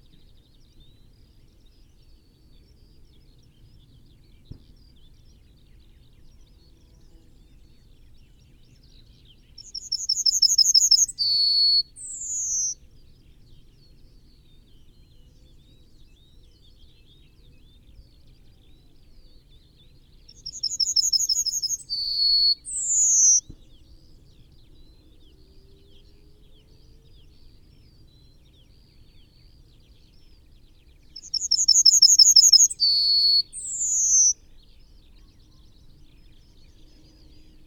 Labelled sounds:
Yellowhammer (Emberiza citrinella)
- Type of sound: song